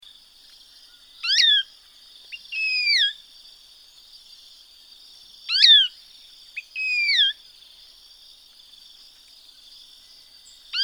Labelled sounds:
Maranon Spinetail (Synallaxis maranonica)
- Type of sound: song
- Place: El Chorro, Zamora-Chinchipe, Ecuador
- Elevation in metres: 950
- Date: 2012-04-09 06:20